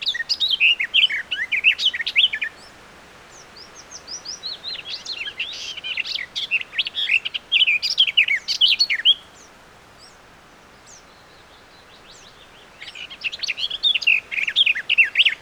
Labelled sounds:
Garden Warbler (Sylvia borin)